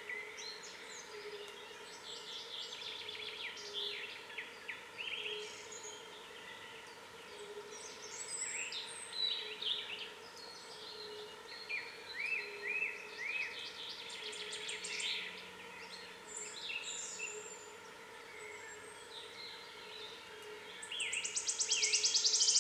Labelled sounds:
Wood Warbler (Phylloscopus sibilatrix)
- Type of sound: song